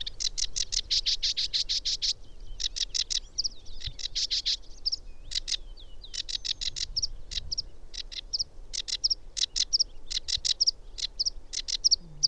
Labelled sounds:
Sedge Warbler (Acrocephalus schoenobaenus)